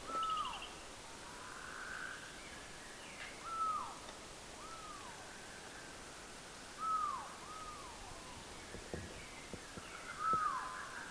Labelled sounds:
Bar-tailed Trogon (Apaloderma vittatum)
- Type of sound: call
- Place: Dibililo camp, Mafwemiro forest, Mpwapwa, Dodoma Region, Tanzania
- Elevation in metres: 1972
- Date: 2019-06-06 18:01